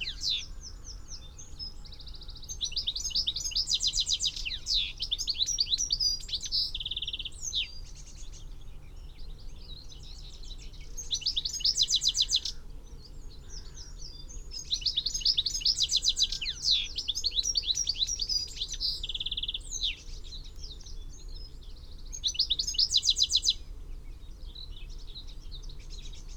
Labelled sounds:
European Goldfinch (Carduelis carduelis)